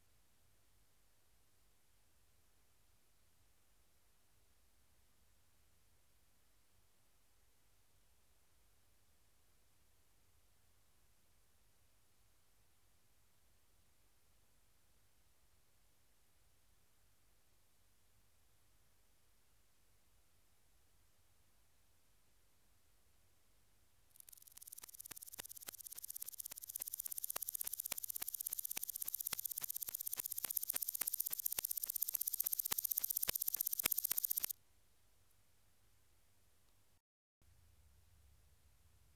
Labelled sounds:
Woodland Grasshopper (Omocestus rufipes)
- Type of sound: calling song